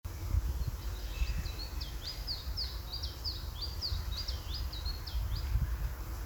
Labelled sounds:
Common Chiffchaff (Phylloscopus collybita)
- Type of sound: song
- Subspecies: tristis
- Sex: male
- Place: Gamla kyrkogården, Malmö, Malmö Municipality, Skåne län, Sweden
- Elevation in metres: 5
- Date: 2020-06-08 14:00
- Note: Possible tristis. Recorded with phone. Low and high frequencies were reduced/filtered because of noise from traffic and wind. The same individual in XC567256, XC567257, XC567004, XC567005, XC567006